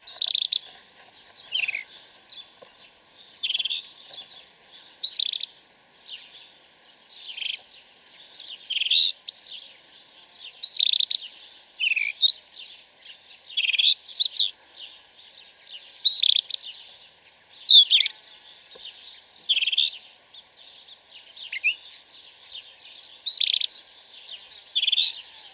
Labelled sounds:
Rufous-tailed Scrub Robin (Cercotrichas galactotes)
- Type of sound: song
- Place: Har Hanegev Hadromi, Be'er Sheva, South District, Israel
- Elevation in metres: 400
- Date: 2016-04-15 09:08